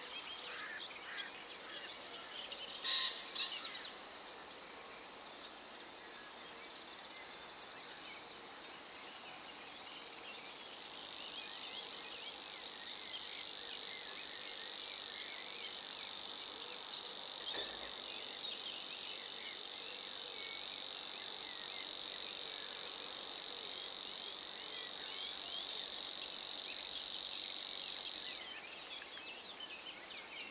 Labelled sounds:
Savi's Warbler (Locustella luscinioides)